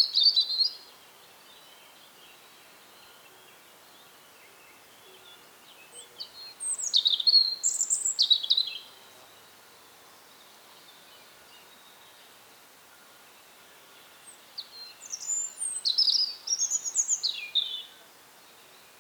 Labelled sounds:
European Robin (Erithacus rubecula)
- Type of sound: song